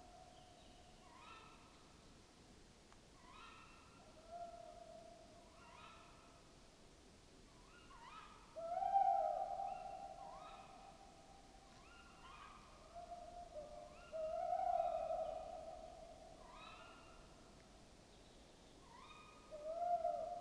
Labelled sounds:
Tawny Owl (Strix aluco)
- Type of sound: song